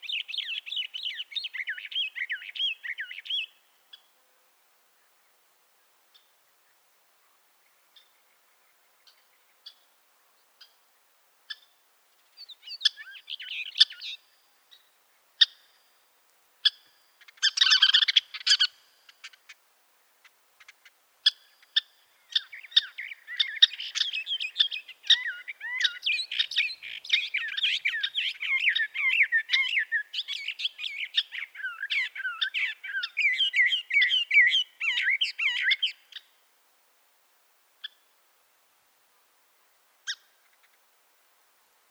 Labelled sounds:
Bendire's Thrasher (Toxostoma bendirei)
- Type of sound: song